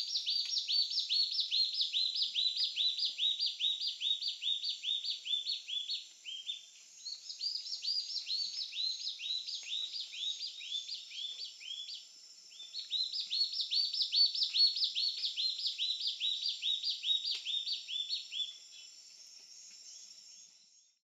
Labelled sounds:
Spot-backed Antbird (Hylophylax naevius)
- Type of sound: song